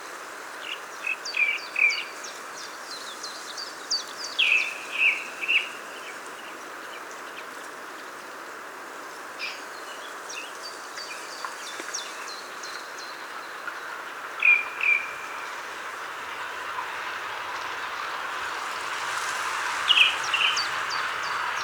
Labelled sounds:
Ring Ouzel (Turdus torquatus)
- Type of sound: song